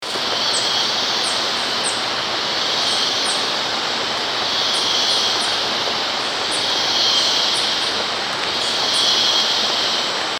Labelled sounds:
Emerald Tanager (Tangara florida)
- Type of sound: call
- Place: Quebrada Gonzalez, Braulio Carrillo NP, Limon, Costa Rica
- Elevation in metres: 500
- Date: 2019-07-21 07:00